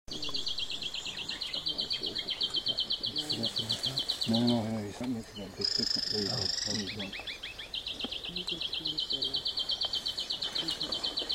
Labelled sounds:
Thamnornis (Thamnornis chloropetoides)
- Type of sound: call
- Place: Parc Mosa, Mangily, Ifaty, Toliara II, Toliara, Madagascar
- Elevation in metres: 20
- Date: 2013-11-18 06:30
- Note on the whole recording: The typical dry rattly sequence